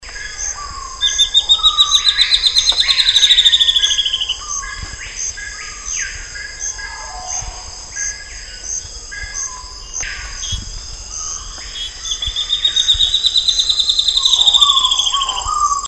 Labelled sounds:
Rufous-faced Antbird (Myrmelastes rufifacies)
- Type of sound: song
- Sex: male
- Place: Trairão, Para, Brazil
- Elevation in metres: 110
- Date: 2012-10-03 07:00